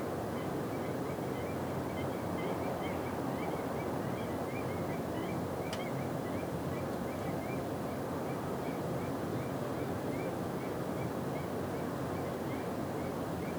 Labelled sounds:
Black-winged Stilt (Himantopus himantopus)
- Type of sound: nocturnal flight call